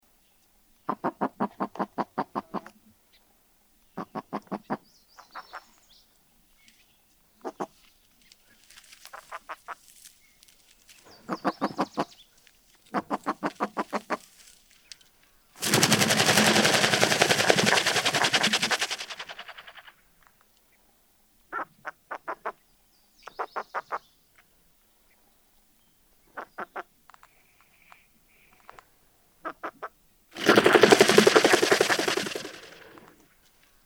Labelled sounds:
Gunnison Grouse (Centrocercus minimus)
- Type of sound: call
- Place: Gold Basin Creek, Gunnison Co., Colorado, United States
- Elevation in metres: 2600
- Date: 2012-07-05 06:50
- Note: calls from an adult female and an older juvenile, on a rocky sagebrush filled slope above a small creek. The female is giving the higher pitched calls, and flushes first, with the juvenile giving the higher pitched calls and flushing second